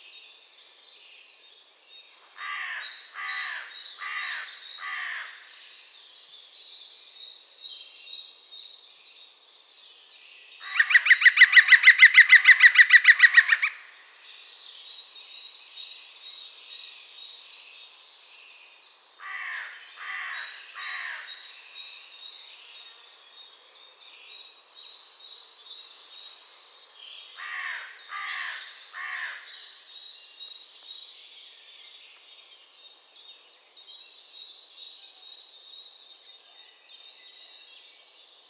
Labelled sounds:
European Green Woodpecker (Picus viridis)
- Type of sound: song